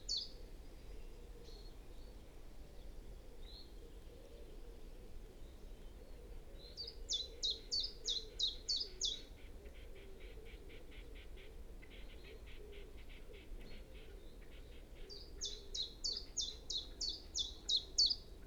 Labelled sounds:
Common Chiffchaff (Phylloscopus collybita)
- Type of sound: song